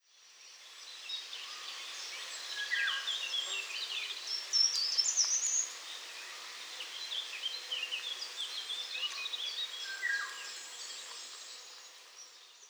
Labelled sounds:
Eurasian Golden Oriole (Oriolus oriolus)
- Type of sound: song
- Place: Arrondissement de Prades (near Arboussols), Pyrénées-Orientales, Occitanie, Correc de l'Hort Agre, France
- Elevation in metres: 550
- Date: 2022-05-13 08:56